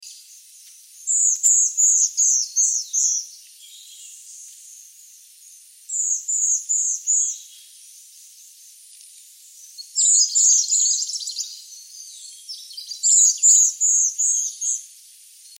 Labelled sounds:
Common Jery (Neomixis tenella)
- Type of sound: call
- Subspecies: debilis
- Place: Ifaty (Mossa park), ca 26 km N of Toliara, Toliara Prov., Madagascar
- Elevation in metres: 20
- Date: 2010-11-05 15:45